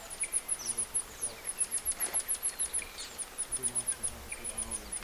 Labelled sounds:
House Wren (Troglodytes aedon)
- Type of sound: call
- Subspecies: audax
- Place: San Pablo Province, Cajamarca, Peru
- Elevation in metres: 2000
- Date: 2014-05-15 13:00